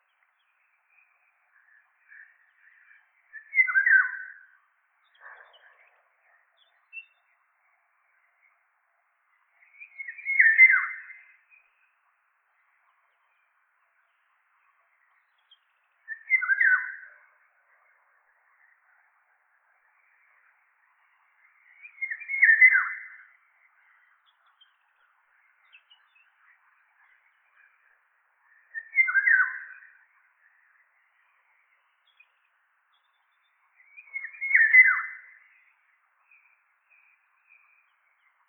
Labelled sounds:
Eurasian Golden Oriole (Oriolus oriolus)
- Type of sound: song
- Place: Bernex, Genève, Genève, Switzerland
- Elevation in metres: 440
- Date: 2015-05-05 09:30